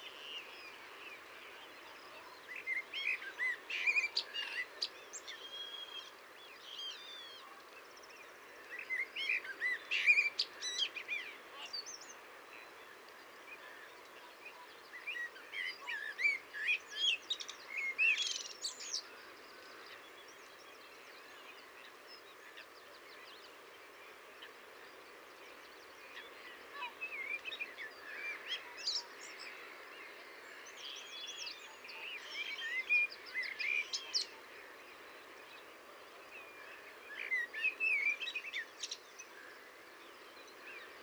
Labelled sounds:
Common Blackbird (Turdus merula)